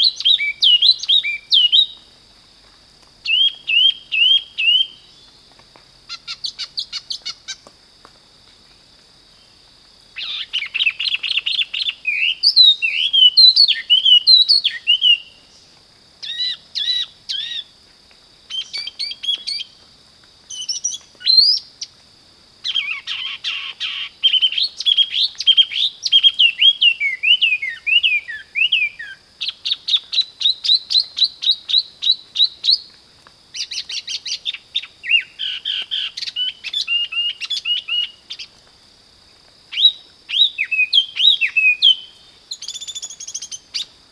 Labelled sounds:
Spot-throated Babbler (Pellorneum albiventre)
- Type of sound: song